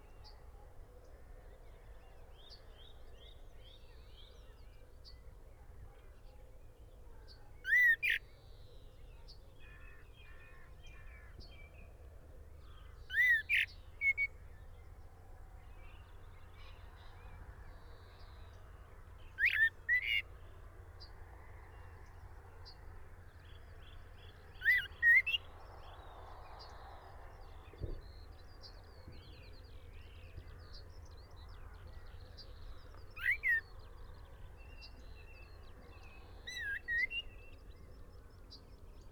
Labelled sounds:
Common Blackbird (Turdus merula)
- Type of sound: song